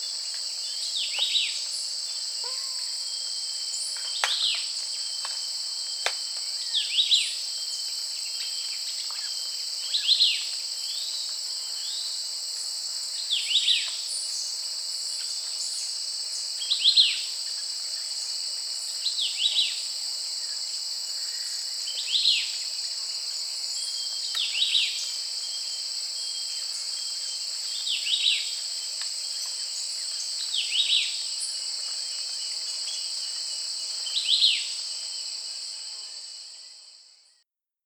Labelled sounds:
Dusky-capped Greenlet (Pachysylvia hypoxantha)
- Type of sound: song
- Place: Reserva Natural Palmarí, Rio Javarí, AM, Brazil
- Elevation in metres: 80
- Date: 2018-10-14 08:30